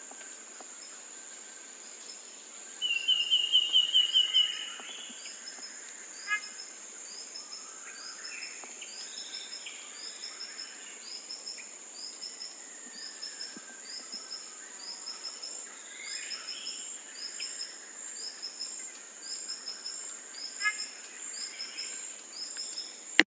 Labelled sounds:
Yellow-throated Cuckoo (Chrysococcyx flavigularis)